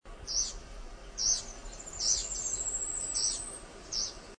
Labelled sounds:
Brown-capped Whitestart (Myioborus brunniceps)
- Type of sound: song
- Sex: female, male
- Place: Parque Nacional Calilegua, Ledesma, Jujuy, Argentina
- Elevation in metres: 1200
- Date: 1983-09-06 13:00
- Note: Song of a warbler of unkown sex, in a mixed flock